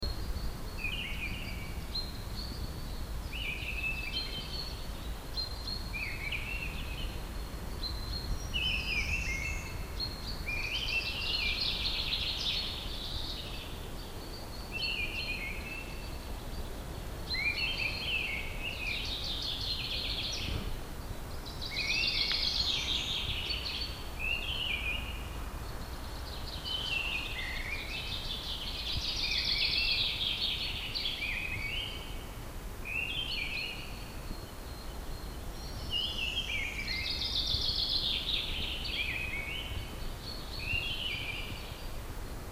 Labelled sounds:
Mistle Thrush (Turdus viscivorus)
- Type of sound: song
- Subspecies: viscivorus
- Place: La Teste-de-Buch, Gironde, Aquitaine, France
- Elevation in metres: 40
- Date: 2014-03-19 10:00
- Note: Pine forest above the sea. Song coming from tree top but several other birds were singing close to us. This bird is present in this area since about two weeks and sings during several minutes